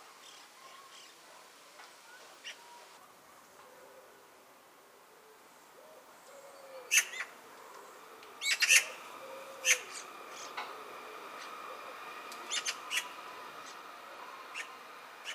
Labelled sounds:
Eurasian Magpie (Pica pica)